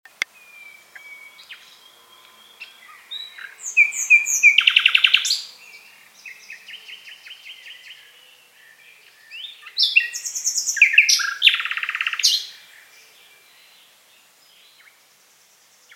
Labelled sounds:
Common Nightingale (Luscinia megarhynchos)
- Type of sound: song
- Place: Castricum, Castricum, Noord-Holland, Netherlands
- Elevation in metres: 10
- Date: 2013-06-16 20:49